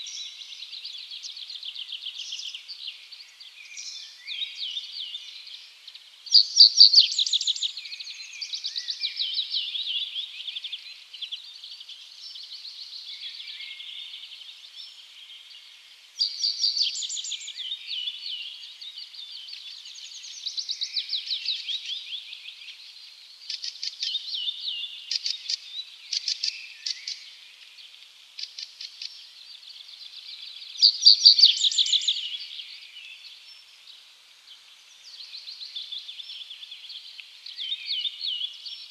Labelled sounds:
Common Reed Bunting (Emberiza schoeniclus)
- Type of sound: song